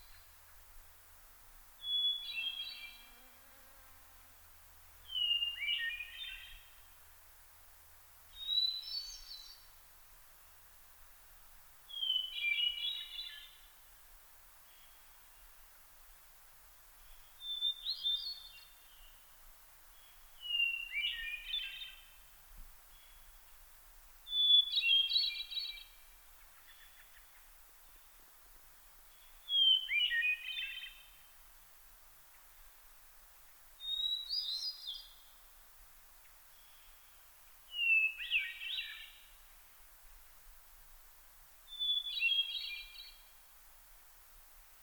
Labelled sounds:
Hermit Thrush (Catharus guttatus)